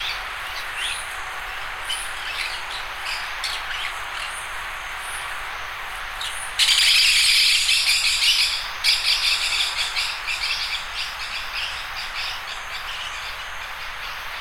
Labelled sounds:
Green-cheeked Parakeet (Pyrrhura molinae)
- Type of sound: call
- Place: Chapare road, Cochabamba, Bolivia
- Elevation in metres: 1000
- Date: 1994-12-28 10:30
- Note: ID certainty 100%. (Archiv. tape 26 side B track 53 seq. A)